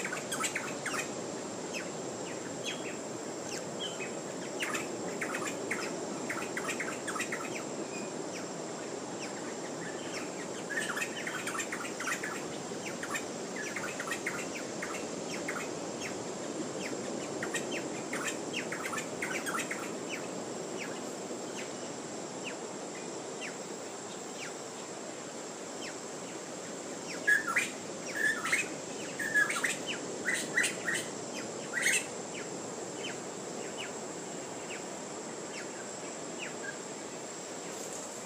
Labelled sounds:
Polynesian Wattled Honeyeater (Foulehaio carunculatus)